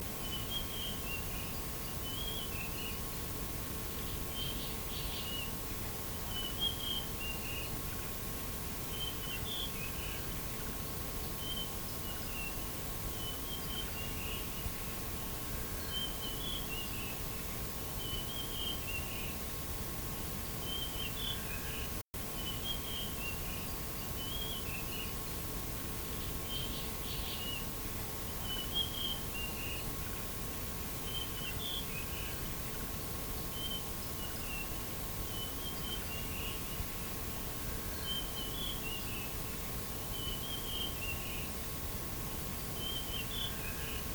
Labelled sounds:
White-starred Robin (Pogonocichla stellata)
- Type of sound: song
- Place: Kimhandu Hill, Sinzine camp, Uluguru South F.R, Morogoro Region, Tanzania
- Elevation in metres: 1910
- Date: 1993-11-11 05:49
- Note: One simple sequence repeated twice